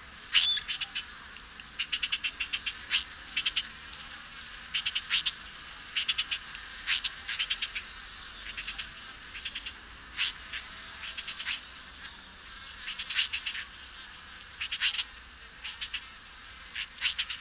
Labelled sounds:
Boucard's Wren (Campylorhynchus jocosus)